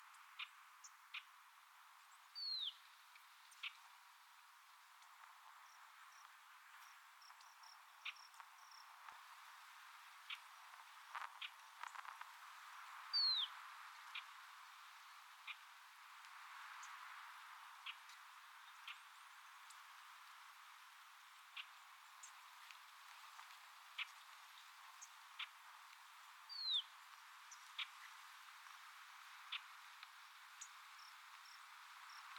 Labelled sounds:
Greyish Baywing (Agelaioides badius)
- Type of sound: call, subsong
- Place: Estancia Perforacion, Santa Cruz dept., Bolivia
- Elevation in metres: 480
- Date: 2021-07-01 16:41